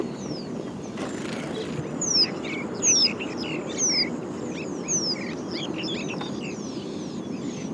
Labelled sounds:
Chinese Penduline Tit (Remiz consobrinus)
- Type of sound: flight call
- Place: Mai Po Nature Reserve, New Territories, Hong Kong, China
- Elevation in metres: 10
- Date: 2021-11-19 07:30
- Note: Released from hand after ringing